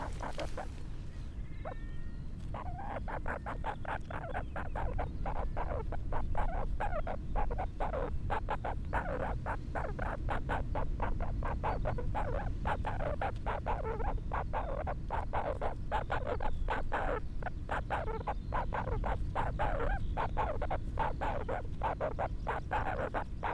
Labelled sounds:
Manx Shearwater (Puffinus puffinus)
- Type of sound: call
- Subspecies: puffinus
- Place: Marloes and St. Brides, Pembrokeshire, Wales, United Kingdom
- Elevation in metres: 30
- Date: 2016-05-22 06:57